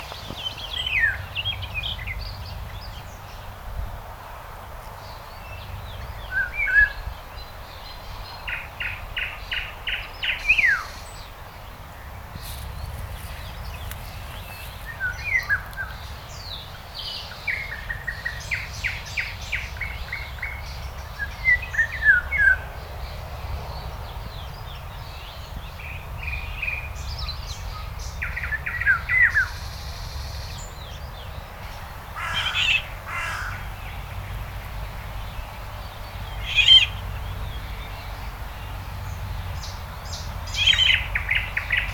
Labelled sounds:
Eurasian Golden Oriole (Oriolus oriolus)
- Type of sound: alarm call, song
- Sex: male
- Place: Snötippen, Gävle, Gävleborgs län, Sweden
- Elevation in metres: 0
- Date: 2021-06-16 06:00
- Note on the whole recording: Tänk bort näktergalningar och annat